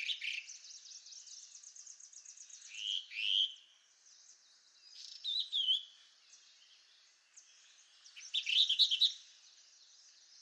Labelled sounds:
Firethroat (Calliope pectardens)
- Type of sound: song